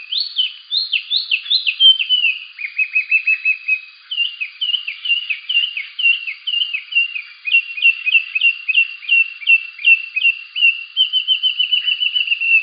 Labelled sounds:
Bearded Scrub Robin (Cercotrichas quadrivirgata)
- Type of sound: song